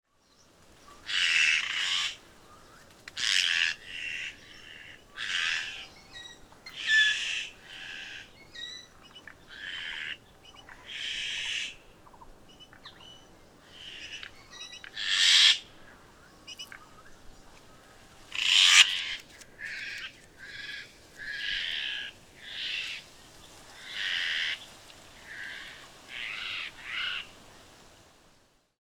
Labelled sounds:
Black-headed Jay (Garrulus lanceolatus)
- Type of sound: call
- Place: Cloud's End, Uttarakhand, India
- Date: 2019-04-18 5:54